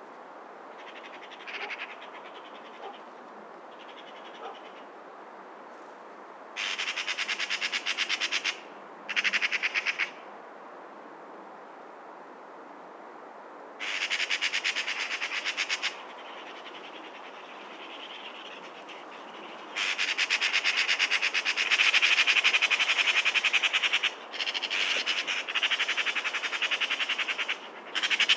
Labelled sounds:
Eurasian Magpie (Pica pica)
- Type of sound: call